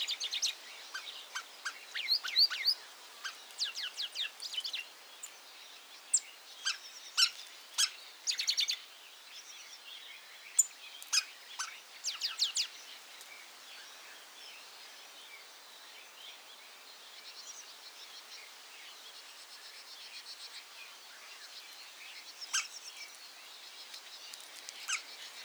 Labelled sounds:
Canyon Towhee (Melozone fusca)